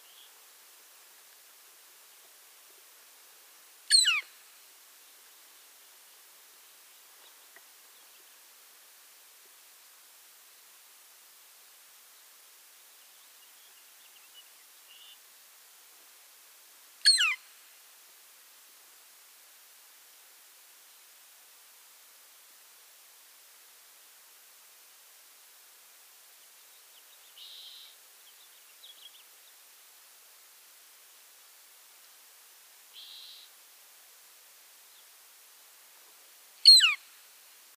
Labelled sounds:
Northern Flicker (Colaptes auratus)
- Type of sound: call